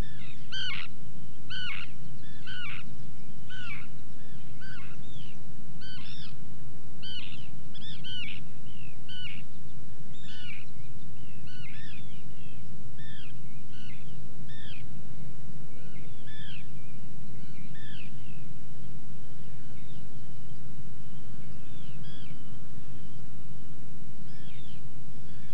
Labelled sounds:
Arctic Tern (Sterna paradisaea)
- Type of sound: flight call